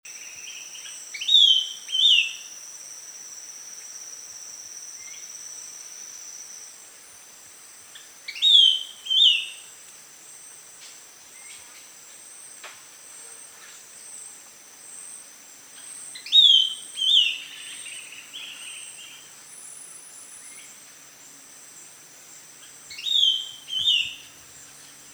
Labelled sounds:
Ringed Antpipit (Corythopis torquatus)
- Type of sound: song
- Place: Mitú Cachiveira, Mitú, Colombia
- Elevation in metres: 190
- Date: 2014-02-18